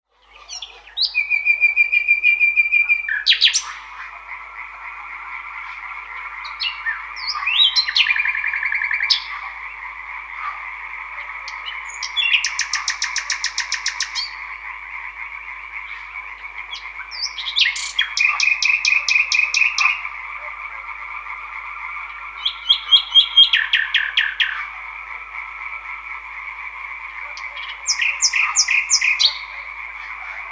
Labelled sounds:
Common Nightingale (Luscinia megarhynchos)
- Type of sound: song
- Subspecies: megarhynchos
- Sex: male
- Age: adult
- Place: Gmina Baranów (near Baranów), powiat grodziski, Mazowieckie, Poland
- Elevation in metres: 90
- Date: 2022-04-29 01:00